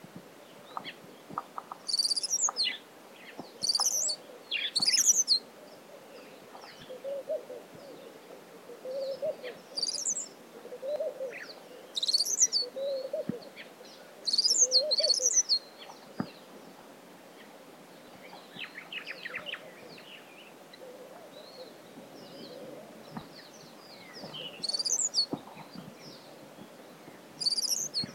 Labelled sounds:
Cinnamon-breasted Bunting (Emberiza tahapisi)
- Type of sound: song
- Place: Klerksdorp, Southern DC, North West, South Africa
- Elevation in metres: 1400
- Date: 2018-06-25 08:30